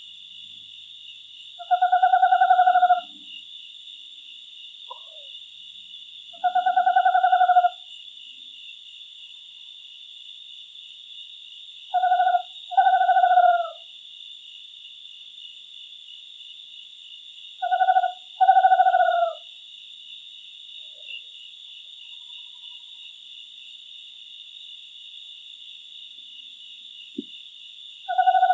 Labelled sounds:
Western Screech Owl (Megascops kennicottii)
- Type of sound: call
- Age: adult
- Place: Coyote Lake CG, Santa Clara County, California, United States
- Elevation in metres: 240
- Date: 2020-09-29 20:00